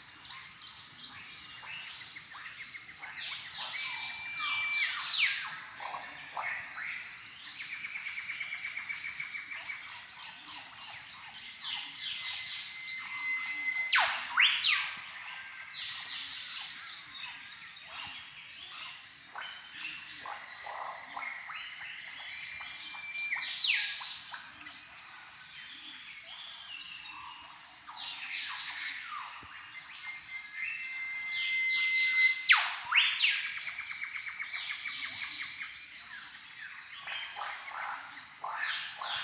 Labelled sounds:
Albert's Lyrebird (Menura alberti)
- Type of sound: song
- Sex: female
- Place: Upper Horseshoe Creek, Kyogle Council, New South Wales, Australia
- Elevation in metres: 1100
- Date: 2019-11-01 06:00
- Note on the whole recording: Extracted from soundscape recording. Unusual vocalisations similar in character to alarm calls heard from females but this continued for over 7 minutes. Some normal whistle calls typical of males from this location are also heard in background and some mimicry of crimson rosella by the (?female) subject. After consulting with researchers on this species, the consensus was that this is likely a female bird's vocalisations. Context and function are unknown. Bird not seen